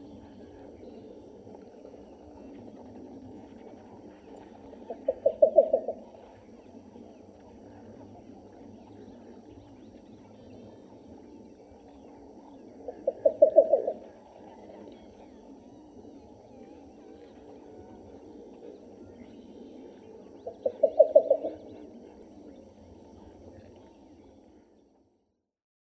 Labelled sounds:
Least Bittern (Ixobrychus exilis)
- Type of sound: song